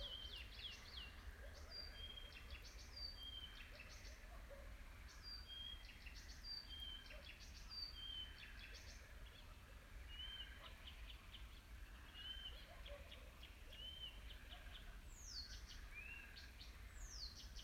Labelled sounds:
Blyth's Reed Warbler (Acrocephalus dumetorum)
- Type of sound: song